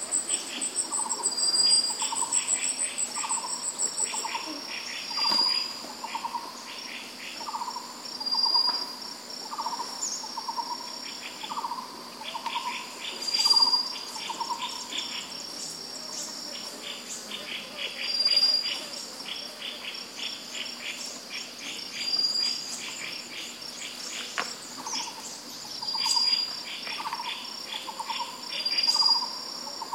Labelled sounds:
Asian Stubtail (Urosphena squameiceps)
- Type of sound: song